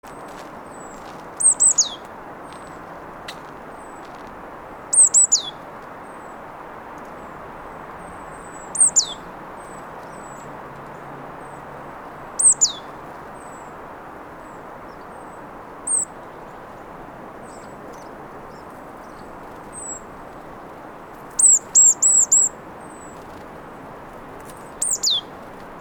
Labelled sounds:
Marsh Tit (Poecile palustris)
- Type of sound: call
- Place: Cheboksary, gorod Cheboksary, Chuvashia, Russian Federation
- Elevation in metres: 180
- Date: 2016-03-13 10:00
- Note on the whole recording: Евтух Г.Ю., Редькин Я.А. 2018. Европейские расы черноголовой гаички фауны России и сопредельных регионов // 1-й Всероссийский орнитол. конгресс: Тез. докл. Тверь: 103